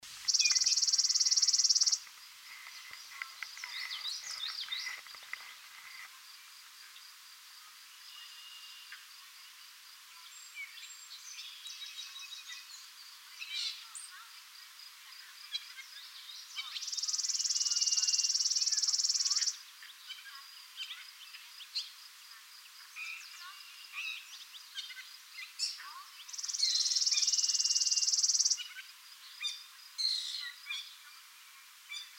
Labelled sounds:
Chipping Sparrow (Spizella passerina)
- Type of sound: song
- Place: Indian Springs Metropark, Oakland County, Michigan, United States
- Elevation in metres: 300
- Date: 2016-06-03 10:30
- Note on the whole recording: There other birds in the background like Common Yellowthroat and Song Sparrow